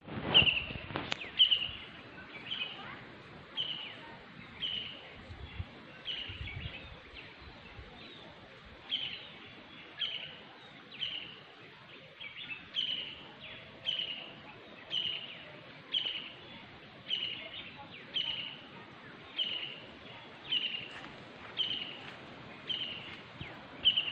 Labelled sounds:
Brown-hooded Kingfisher (Halcyon albiventris)
- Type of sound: call
- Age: adult
- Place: Mandegee farm, oloitoktok, Kenya
- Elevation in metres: 1500
- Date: 2020-10-01 17:40
- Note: bird vocalising naturally after play-back